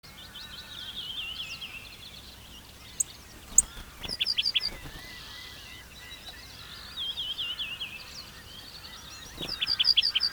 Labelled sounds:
Little Bunting (Emberiza pusilla)
- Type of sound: song
- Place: Zapolyarnyy rayon, Nenetskiy, Russian Federation
- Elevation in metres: 0
- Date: 2017-06-22 23:00